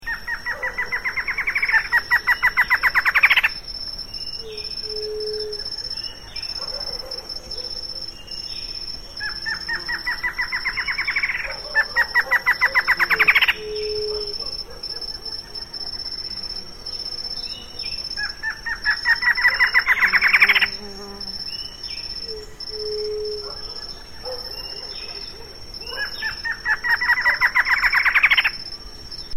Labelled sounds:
Bolivian Slaty Antshrike (Thamnophilus sticturus)
- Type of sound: song
- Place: Guus Knijnenburg's Farm, Santa Cruz, Bolivia
- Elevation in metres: 275
- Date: 1994-02-14 7:00